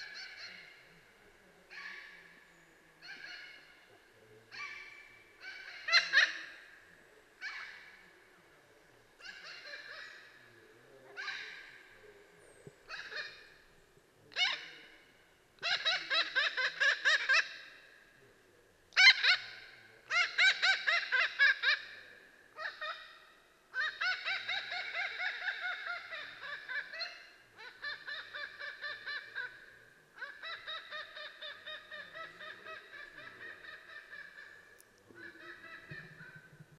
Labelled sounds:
Thick-billed Parrot (Rhynchopsitta pachyrhyncha)
- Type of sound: call